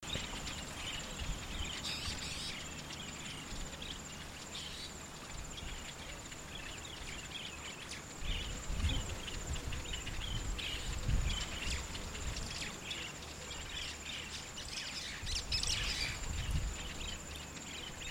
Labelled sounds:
White-throated Bee-eater (Merops albicollis)
- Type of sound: call, song
- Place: Buffalo Springs and Samburu Reserves, Isiolo, Kenya
- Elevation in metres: 850
- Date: 2015-04-04 18:30
- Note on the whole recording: Same as previous recording. More than 40 birds flying around roosting tree